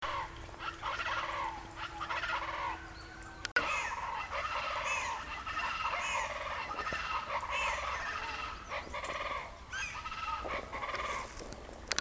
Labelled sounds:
White-bellied Chachalaca (Ortalis leucogastra)
- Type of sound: song
- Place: La Guayaba, Isla Zacate Grande, Valle, Honduras
- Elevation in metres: 100
- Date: 2016-04-23 07:00